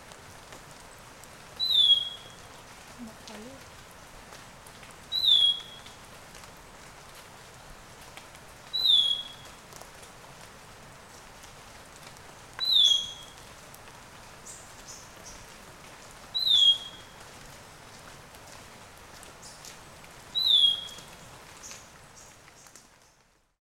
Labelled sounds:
Malayan Black-capped Babbler (Pellorneum nigrocapitatum)
- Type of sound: song